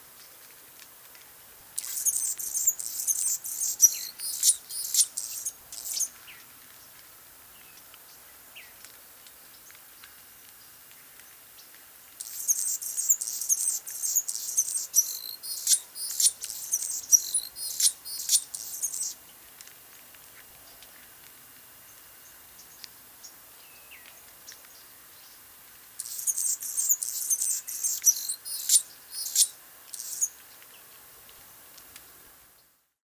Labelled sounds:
Anna's Hummingbird (Calypte anna)
- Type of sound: song